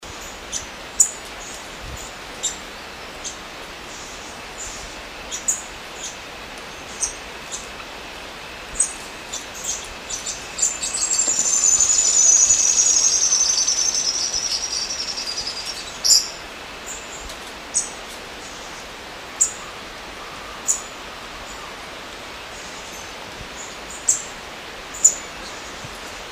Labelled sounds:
White-browed Foliage-gleaner (Anabacerthia amaurotis)
- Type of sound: call, song
- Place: Serra dos Órgãos National Park - RJ, Brazil
- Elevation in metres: 1050
- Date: 2007-09-08 08:40